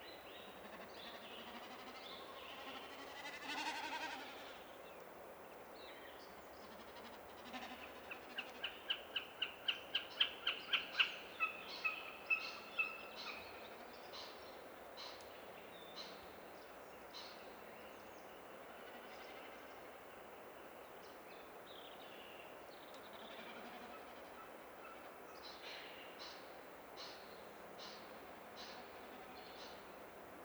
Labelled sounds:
Common Snipe (Gallinago gallinago)
- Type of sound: call, flight call, song
- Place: Umeå stad, Västerbottens län, Sweden
- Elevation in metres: 10
- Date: 2018-05-10 22:00